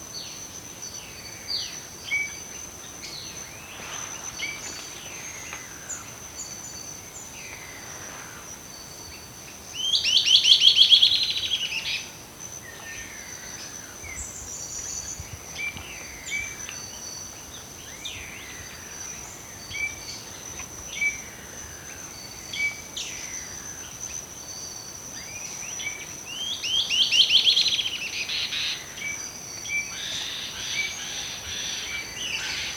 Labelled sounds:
Bicolored Antbird (Gymnopithys bicolor)
- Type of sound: song